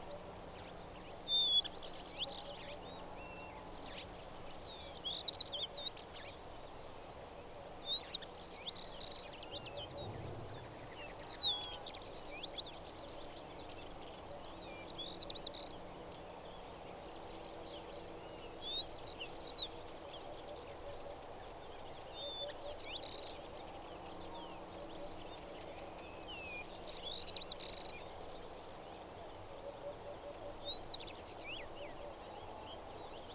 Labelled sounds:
Spectacled Warbler (Curruca conspicillata)
- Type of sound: song